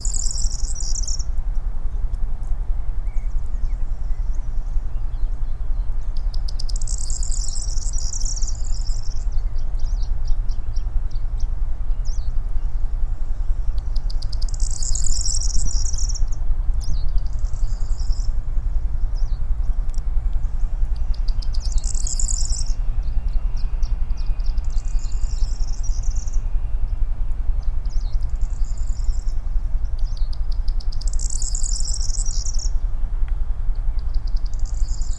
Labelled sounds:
Corn Bunting (Emberiza calandra)
- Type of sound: song
- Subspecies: calandra
- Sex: male
- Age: adult
- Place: Los Rodeos (La Laguna), Tenerife, Canary Islands, Spain
- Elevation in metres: 650
- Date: 2023-03-06 11:00
- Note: There were two males of Corn Bunting singing in the same area, one of them closer to my position